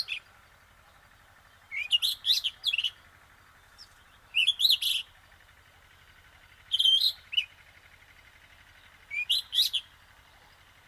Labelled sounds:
Rufous-tailed Scrub Robin (Cercotrichas galactotes)